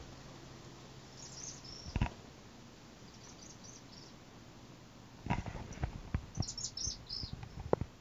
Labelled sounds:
Vaux's Swift (Chaetura vauxi)
- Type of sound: call
- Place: Near Jardin Botanico S of Puerto Morelos, Quintana Roo, Mexico
- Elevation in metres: 10
- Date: 2016-02-01 08:32
- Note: Birds were clinging to the sides of a well, so it was relatively to lean over and record their calls